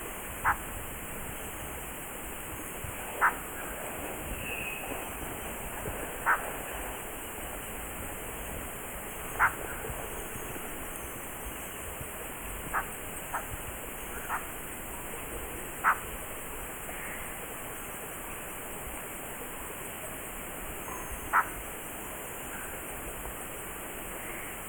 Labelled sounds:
Olive-flanked Ground Robin (Cossypha anomala)
- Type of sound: call
- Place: Nyamigado camp (and day trips from here), Mafwemiro forest, Mpwapwa, Dodoma Region, Tanzania
- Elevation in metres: 1996
- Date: 2019-06-21 16:22